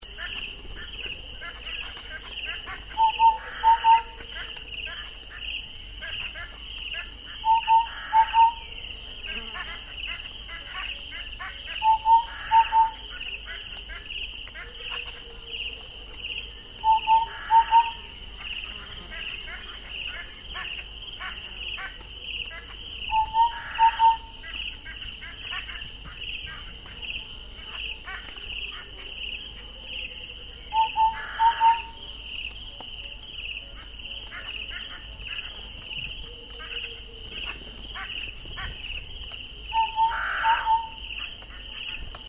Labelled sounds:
Tropical Boubou (Laniarius major)
- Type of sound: duet, song
- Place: South Luangwa National Park Home, Zambia
- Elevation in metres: 510
- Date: 2007-02-21 06:00